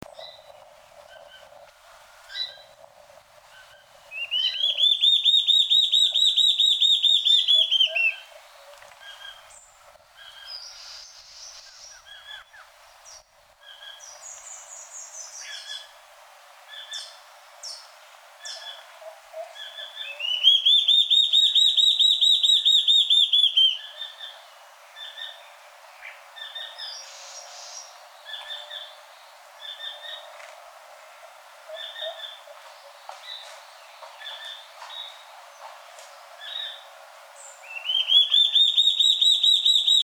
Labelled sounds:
Large-tailed Antshrike (Mackenziaena leachii)
- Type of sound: song
- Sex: male
- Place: Campos do Jordão, São Paulo, Brazil
- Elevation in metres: 1500
- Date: 2012-01-03 08:00